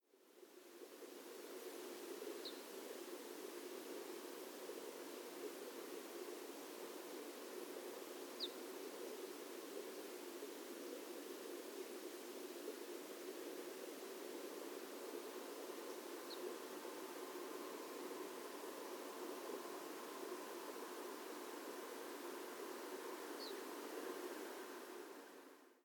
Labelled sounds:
Ortolan Bunting (Emberiza hortulana)
- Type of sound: nocturnal flight call
- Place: Hersfeld-Rotenburg (near Rotenburg), Kassel, Hessen, Germany
- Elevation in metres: 190
- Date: 2019-08-11 03:50